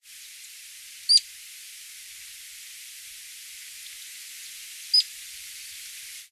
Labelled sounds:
Giant Hummingbird (Patagona gigas)
- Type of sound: call
- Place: Chiguata area, Peru
- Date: 2009-08-06 06:30
- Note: ID certainty 100%. (Archiv. tape 548 side A track 128 seq. B)